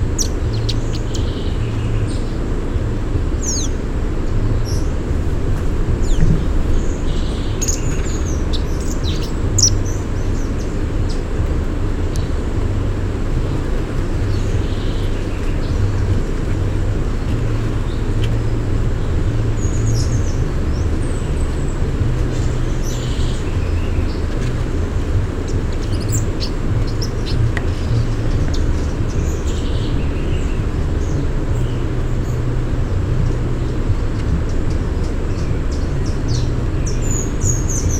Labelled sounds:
Scaly-breasted Hummingbird (Phaeochroa cuvierii)
- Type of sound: song